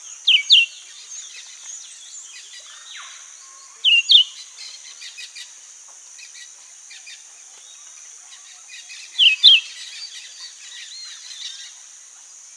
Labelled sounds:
Chivi Vireo (Vireo chivi)
- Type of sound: song